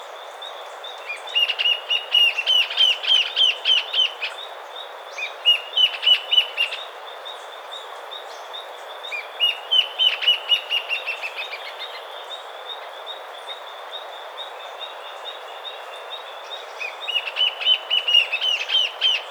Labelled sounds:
Parker's Antbird (Cercomacroides parkeri)
- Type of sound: song
- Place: Santuario de Flora y Fauna Otún-Quimbaya, Pereira, Risaralda, Colombia
- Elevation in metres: 1700
- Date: 2018-11-12 16:00